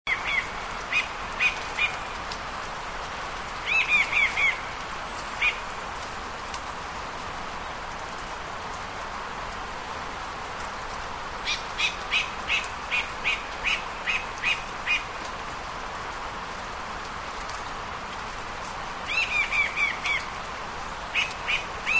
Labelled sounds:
Northern Mountain Cacique (Cacicus leucoramphus)
- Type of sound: song
- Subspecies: leucoramphus
- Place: La Libertad, Cañar, Ecuador
- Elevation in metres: 3000
- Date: 2002-08-21 7:15